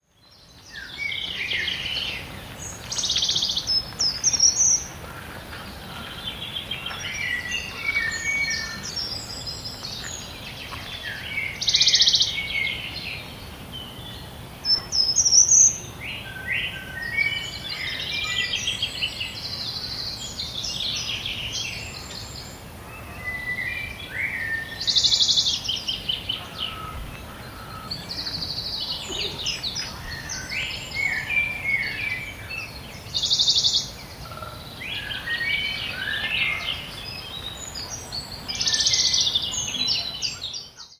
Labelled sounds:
Western Bonelli's Warbler (Phylloscopus bonelli)
- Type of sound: song
- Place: Bregenzer Achmündung, Bregenz, Vorarlberg, Austria
- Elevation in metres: 400
- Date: 2016-04-30 09:00